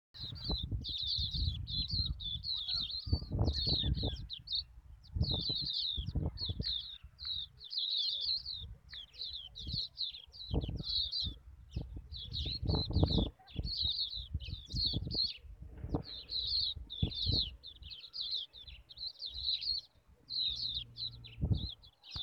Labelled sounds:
Pale White-eye (Zosterops flavilateralis)
- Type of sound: call
- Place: kwakilusu, oloitoktok, Kenya
- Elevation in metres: 1400
- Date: 2017-11-26 17:33
- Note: a group of birds feeding on top of a small tree near the road